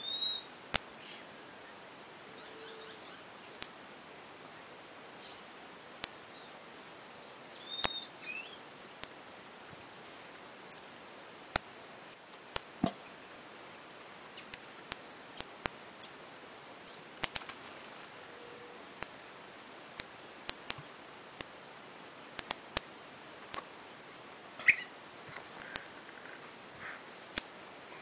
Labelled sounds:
Hooded Tanager (Nemosia pileata)